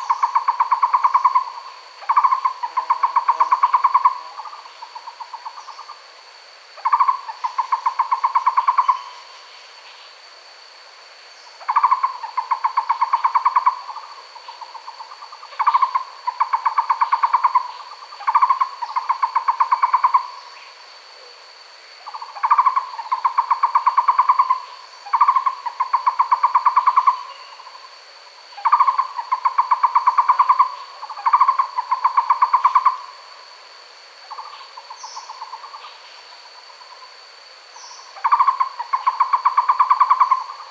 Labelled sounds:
Chinese Barbet (Psilopogon faber)